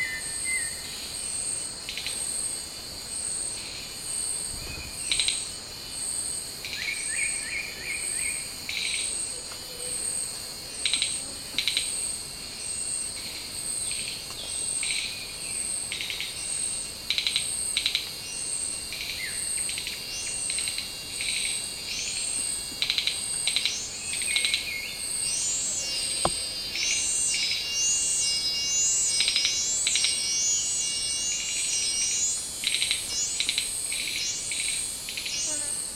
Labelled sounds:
Lawrence's Thrush (Turdus lawrencii)